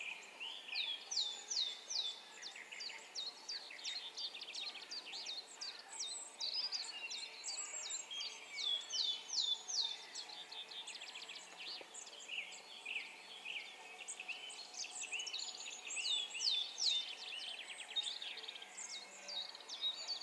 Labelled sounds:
Willow Tit (Poecile montanus)
- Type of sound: song
- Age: adult
- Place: Arrondissement de Saint-Claude (near Longchaumois), Jura, Bourgogne-Franche-Comté, France
- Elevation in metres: 900
- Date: 2022-06-01 06:30